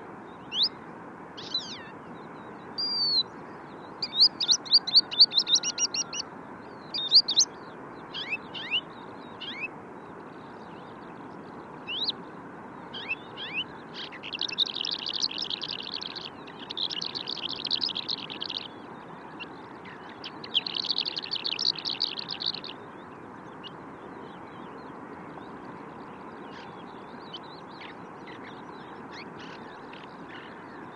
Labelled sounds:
Mediterranean Short-toed Lark (Alaudala rufescens)